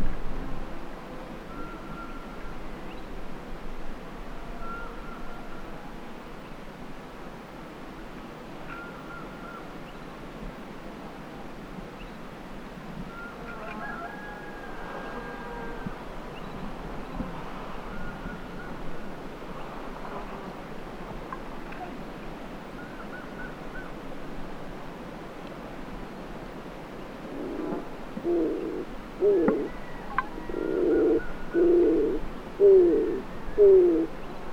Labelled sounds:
Dusky Turtle Dove (Streptopelia lugens)
- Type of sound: song